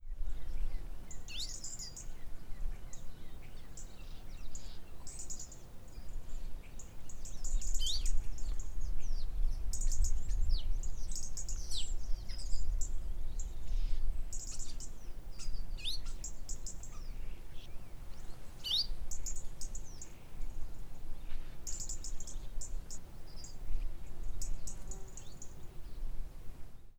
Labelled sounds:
Common Rosefinch (Carpodacus erythrinus)
- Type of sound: call
- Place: Inishbofin, Galway, County Galway, Ireland
- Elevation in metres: 0
- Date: 2019-09-18 09:30
- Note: Calls from a migrant first-winter Common Rosefinch. Because the bird was close, four calls can be heard well at 0:1; 0:07; 0:15 and 0:18. After the final call, the bird flew. But it still called. The fifth and last call [0:25] is faint but in some ways it is the most relevant for learning the sound of a migrant passing overhead or calling from a distance. The call is uncannily like a Chiffchaff or Willow Warbler. Unlike most Chiffchaffs - whose calls are close to being monosyllabic - the Rosefinch call consists of two syllables, albeit very close in time. But, unlike Willow Warbler (that uses two relatively flat and mellow syllables) the second syllable of Common Rosefinch is noticeably rising